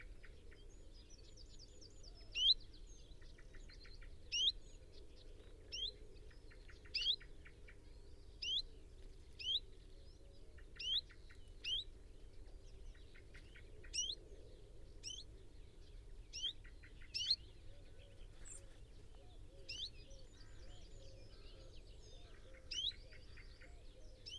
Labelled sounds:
Common Chiffchaff (Phylloscopus collybita)
- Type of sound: call
- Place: Ryedale District (near Helperthorpe), North Yorkshire, England, United Kingdom
- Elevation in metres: 80
- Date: 2016-07-15 05:55